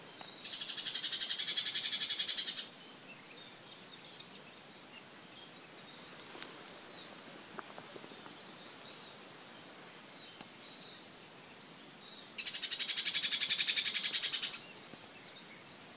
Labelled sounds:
Rufous Scrubbird (Atrichornis rufescens)
- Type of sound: Chatter